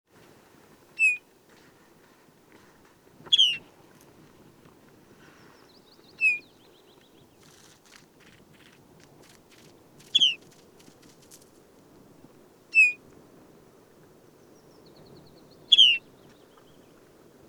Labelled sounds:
Lapland Longspur (Calcarius lapponicus)
- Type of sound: call
- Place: Tavvavuoma, Lappland, Sweden
- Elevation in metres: 547
- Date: 2010-06-21 02:27